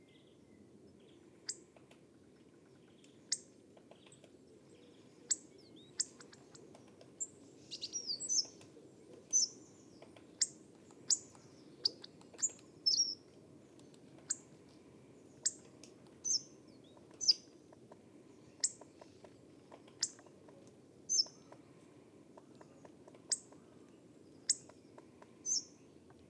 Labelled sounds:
Hawfinch (Coccothraustes coccothraustes)
- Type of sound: song
- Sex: male
- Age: adult
- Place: Helgøya, Ringsaker, Hedmark, Norway
- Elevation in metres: 280
- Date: 2023-03-16 12:18